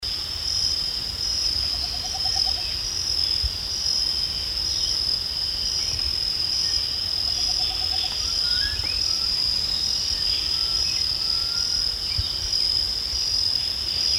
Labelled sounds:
Tropical Screech Owl (Megascops choliba)
- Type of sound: song
- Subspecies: margaritae
- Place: hrs Colombia San Lorenzo Ridge, Colombia
- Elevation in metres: 1430
- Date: 2007-02-23 18:25